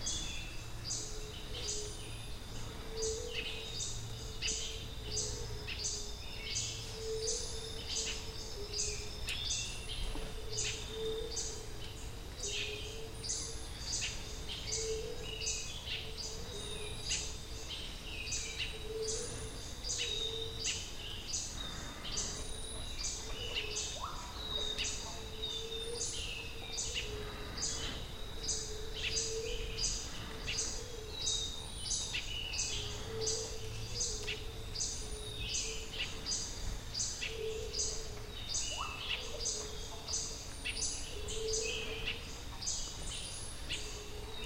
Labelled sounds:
Lined Quail-Dove (Zentrygon linearis)
- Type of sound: song